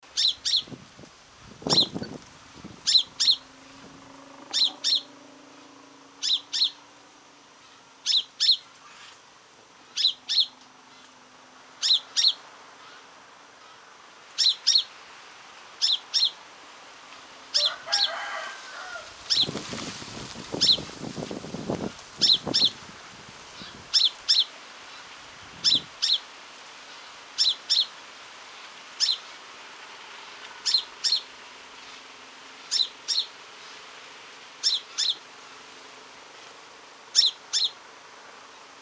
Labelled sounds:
Brown-throated Sunbird (Anthreptes malacensis)
- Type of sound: song
- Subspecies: malacensis
- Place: Tambon Ko Khwang, Amphoe Mueang Chanthaburi, Chang Wat Chanthaburi, Thailand
- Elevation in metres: 0
- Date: 2019-08-21 10:00
- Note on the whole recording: The bird was singing for about 5 minutes in the middle of a 3m high bush